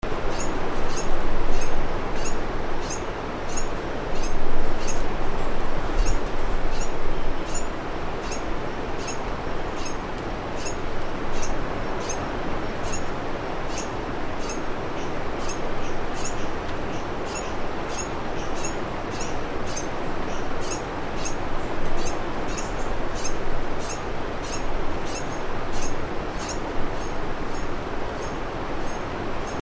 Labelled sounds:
Green Hermit (Phaethornis guy)
- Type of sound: call
- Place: Aguas Verdes, Amazonas, Peru
- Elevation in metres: 1100
- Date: 2008-11-02 11:00